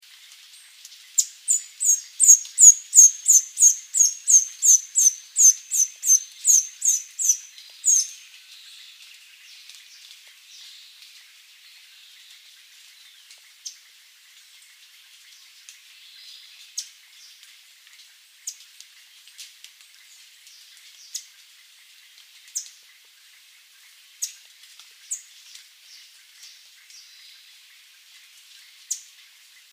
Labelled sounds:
Tepui Whitestart (Myioborus castaneocapilla)
- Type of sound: song
- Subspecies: castaneocapilla
- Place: La Escalera, Bolívar, Venezuela
- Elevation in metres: 1400
- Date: 2009-03-22